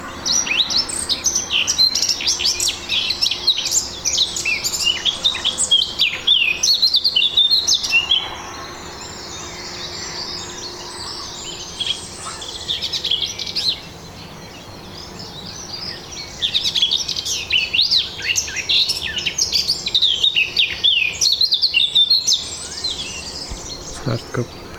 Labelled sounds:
Eurasian Blackcap (Sylvia atricapilla)
- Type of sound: song
- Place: Kalmthout, Antwerpen, Vlaanderen, Belgium
- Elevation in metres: 10
- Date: 2018-04-15 00:00